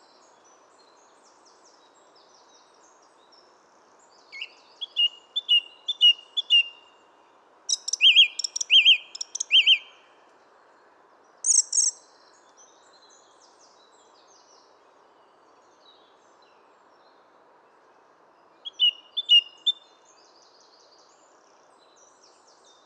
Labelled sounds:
Song Thrush (Turdus philomelos)
- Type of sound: song